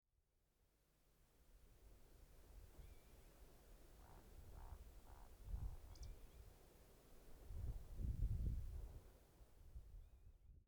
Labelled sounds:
Eurasian Woodcock (Scolopax rusticola)
- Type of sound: nocturnal flight call, song
- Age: adult
- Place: Rùm, Highland Council, Scotland, United Kingdom
- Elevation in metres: 10
- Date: 2022-03-31 05:37